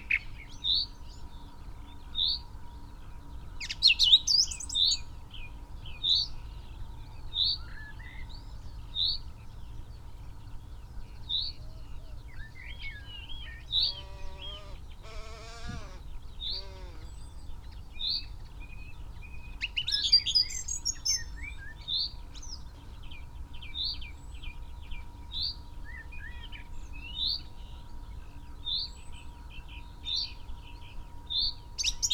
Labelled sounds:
Song Thrush (Turdus philomelos)
- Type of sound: song